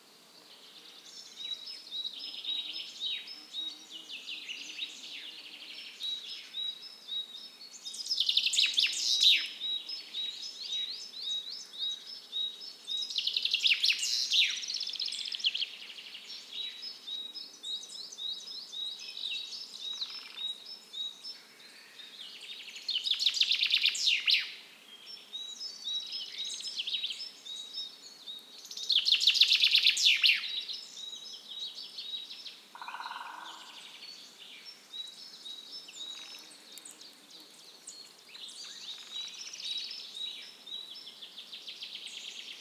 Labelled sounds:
Common Chaffinch (Fringilla coelebs)
- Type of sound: song